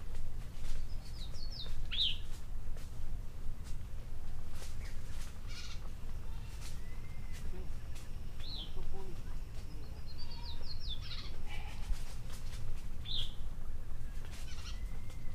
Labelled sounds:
Grey-cheeked Thrush (Catharus minimus)
- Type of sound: call